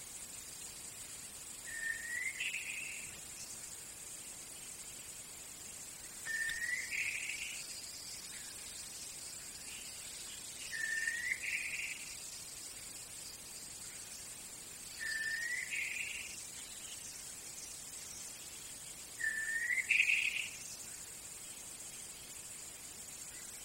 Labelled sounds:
Marbled Wren-Babbler (Turdinus marmoratus)
- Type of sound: song